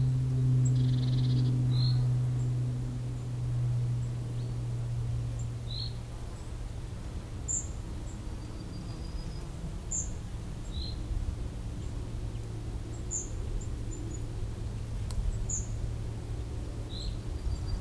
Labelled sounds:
Spotted Flycatcher (Muscicapa striata)
- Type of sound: begging call